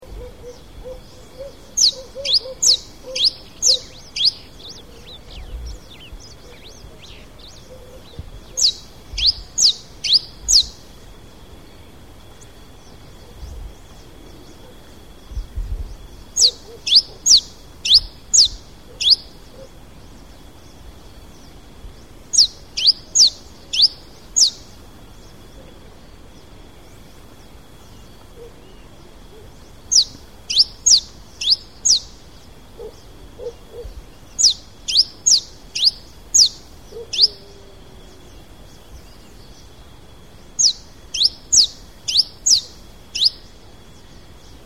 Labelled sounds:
Blue-and-yellow Tanager (Rauenia bonariensis)
- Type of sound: song
- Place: Along road down to the Río Khatu; near Inquisivi, La Paz, Bolivia
- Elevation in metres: 2050
- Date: 1994-01-31 6:05
- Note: Was the first bird to sing in this spot. Another bird in the background